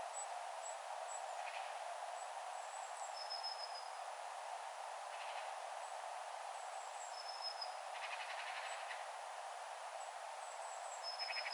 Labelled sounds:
Eurasian Magpie (Pica pica)
- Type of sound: call